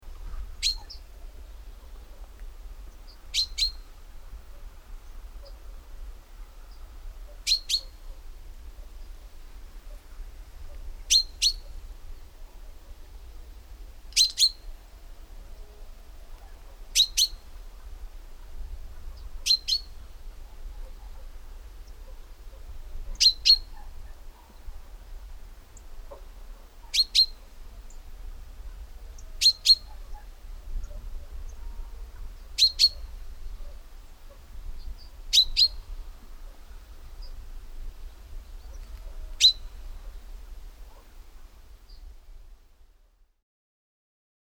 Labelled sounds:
Common Chaffinch (Fringilla coelebs)
- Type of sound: call
- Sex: male
- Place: Gmina Dzierzgowo, mławski, mazowieckie, Poland
- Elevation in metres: 140
- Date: 2018-11-06 08:30